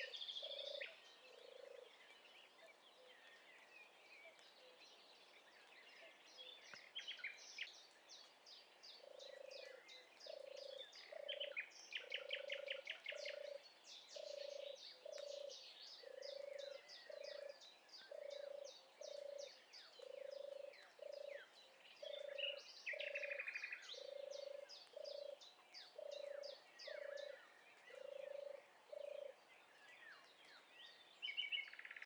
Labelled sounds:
European Turtle Dove (Streptopelia turtur)
- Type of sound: song